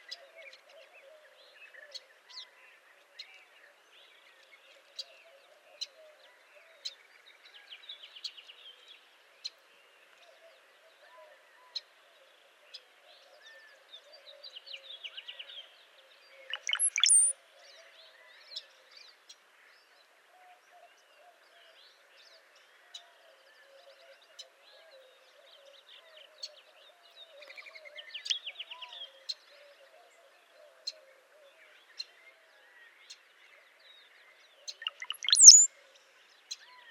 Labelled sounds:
Brown-headed Cowbird (Molothrus ater)